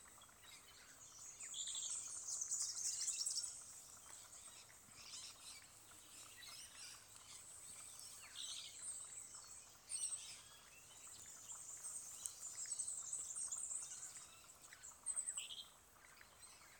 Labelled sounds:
Brown Thornbill (Acanthiza pusilla)
- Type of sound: call
- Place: Sale Morass, Wellington Shire, Victoria, Australia
- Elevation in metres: 10
- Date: 2020-11-22 18:30
- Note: In woodland surrounding large wetland, seemed to be feeding in the local Red Gum at about 10-12 m above ground., giving buzzy insect like notes. A small songbird, of Thornbill size, with striations on throat and chest but with a longer tail than a thornbill.Perhaps unusual notes from an immature bird. Two people on Forum thought Brown Thornbill, but I have never heard them do this before. But they do have a huge range of calls